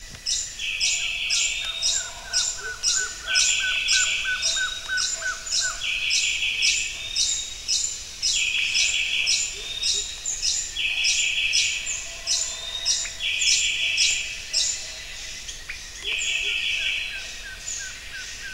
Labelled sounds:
Long-billed Hermit (Phaethornis longirostris)
- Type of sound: song
- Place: Bonampak, Chiapas, Mexico
- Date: 2003-04-09 07:15
- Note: ID certainty 100%. (Archiv. tape 162 side B track 39 seq. A)